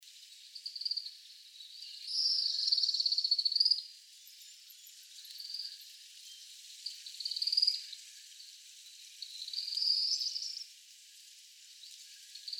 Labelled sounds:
Tropical Kingbird (Tyrannus melancholicus)
- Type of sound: vesper calling
- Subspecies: satrapa
- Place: Alamos, Sonora, Mexico
- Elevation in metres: 300
- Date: 2018-07-22 19:34
- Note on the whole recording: interval shortened at 1:56, plus some cosmetic editing and heavy filtering for urban noise